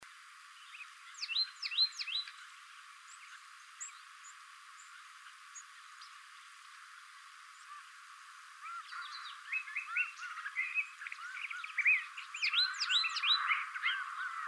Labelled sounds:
Canyon Towhee (Melozone fusca)
- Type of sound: song
- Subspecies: mesoleuca
- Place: Portal, Arizona, United States
- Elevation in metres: 1400
- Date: 2010-03-11 09:20
- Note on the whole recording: 1st cut of this individual